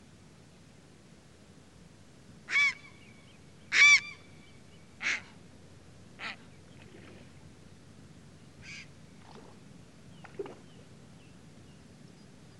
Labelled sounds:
Grey Heron (Ardea cinerea)
- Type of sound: nocturnal flight call
- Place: Ballyvoge, Cork, County Cork, Ireland
- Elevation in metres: 50
- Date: 2022-06-06 02:00